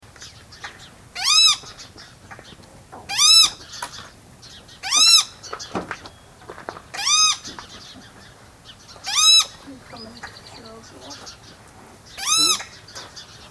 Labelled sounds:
Great Kiskadee (Pitangus sulphuratus)
- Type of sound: call
- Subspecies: texanus
- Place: Valley Land Fund bird feeding site near Rio Bravo, Salineno, Starr County, Texas, United States
- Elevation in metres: 60
- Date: 2014-11-27 09:35
- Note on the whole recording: Three birds on the feeders at the RV, eating peanut butter and calling to one another. Sunny weather. Plenty of House Sparrows and Green Jays present as well. Recorded with internal microphone of Edirol R09-HR